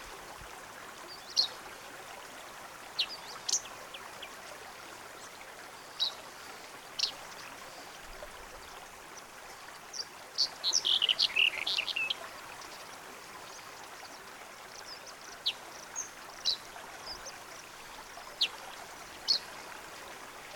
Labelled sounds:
Red-headed Bunting (Emberiza bruniceps)